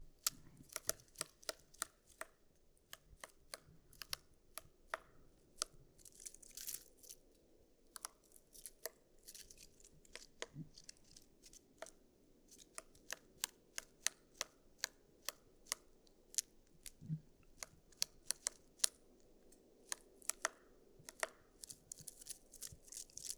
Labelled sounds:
Eurasian Three-toed Woodpecker (Picoides tridactylus)
- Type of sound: drumming
- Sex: female, male
- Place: Västermark, Umeå, Västerbottens län, Sweden
- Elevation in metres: 220
- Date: 2018-04-10 06:30
- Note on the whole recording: Begins with the male pecking and moving in circles around the lower part of a dead spruce. Next he drills in a half-finished hole (nesting cavity?), when the female comes flying in and lands on the same spruce tree, encircling it like the male. The male then flies to a tree close by